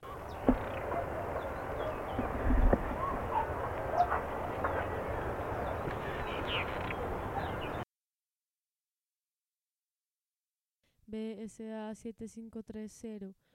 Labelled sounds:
Apolinar's Wren (Cistothorus apolinari)
- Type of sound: song
- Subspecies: apolinari
- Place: Humedal de Tibanica, Bosa, Bogotá D.C., Colombia
- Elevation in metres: 2546
- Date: 2000-06-01